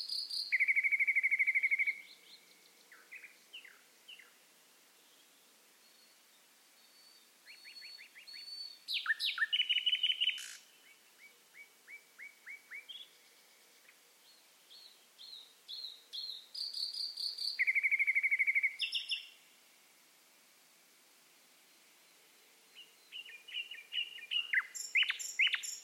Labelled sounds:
Common Nightingale (Luscinia megarhynchos)
- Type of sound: song